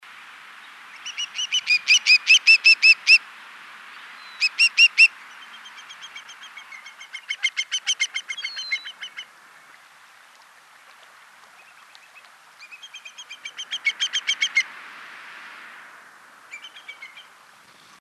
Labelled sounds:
Hudsonian Whimbrel (Numenius hudsonicus)
- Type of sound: flight call
- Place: Puerto Montt city, Llanquihue, Los Lagos, Chile
- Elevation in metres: 2
- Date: 2020-02-24 20:21
- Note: DCB 797-4a